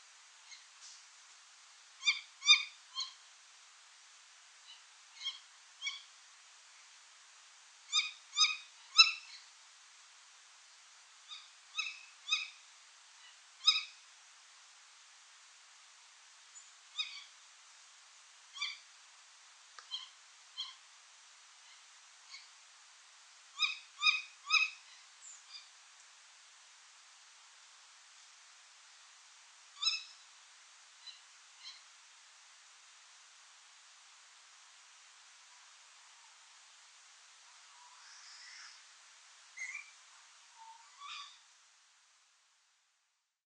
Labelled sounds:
Tawny Owl (Strix aluco)
- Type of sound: call